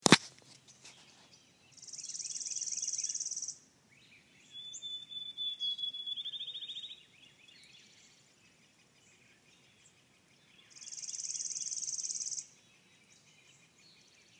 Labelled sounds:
Chipping Sparrow (Spizella passerina)
- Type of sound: song
- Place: Tama (near Burlington), Des Moines, Iowa, United States
- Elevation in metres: 220
- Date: 2016-04-19 10:00
- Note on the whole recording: Same recording as XC314920 which I was led to believe was ok based on forum topic 14819. The Chipping Sparrow sings prominently at 0:02, 0:10, 0:18, 0:28, 0:39, and 0:48, so more or less every 8 to 10 seconds. There is a very long Chipping Sparrow song in the background which begins at 0:31 and goes for a full 9 secs!